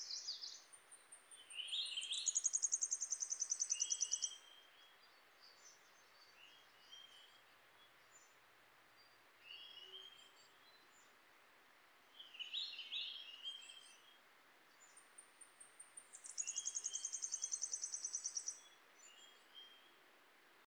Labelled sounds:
Gansu Leaf Warbler (Phylloscopus kansuensis)
- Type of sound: song